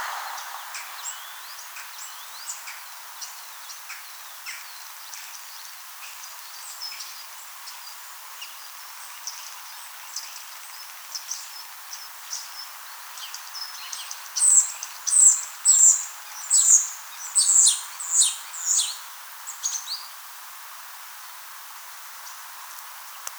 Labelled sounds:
Common Starling (Sturnus vulgaris)
- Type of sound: song